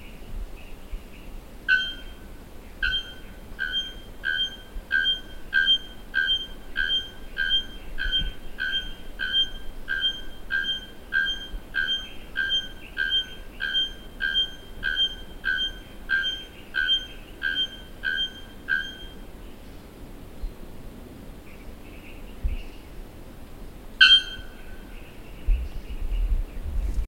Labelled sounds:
Bare-throated Bellbird (Procnias nudicollis)
- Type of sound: song